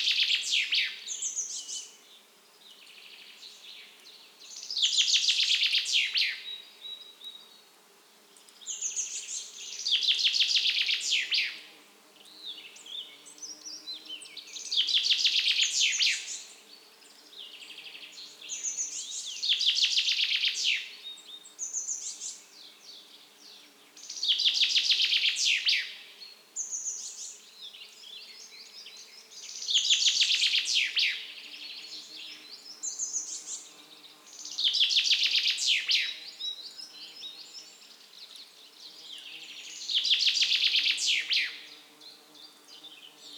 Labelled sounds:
Common Chaffinch (Fringilla coelebs)
- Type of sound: song